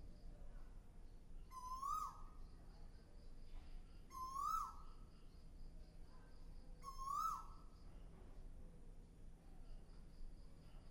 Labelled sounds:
Asian Koel (Eudynamys scolopaceus)